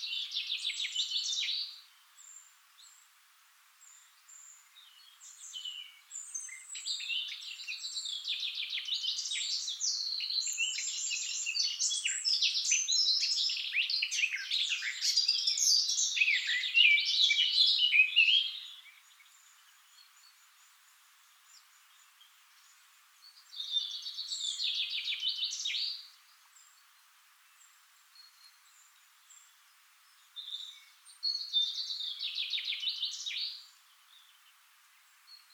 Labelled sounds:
Eurasian Blackcap (Sylvia atricapilla)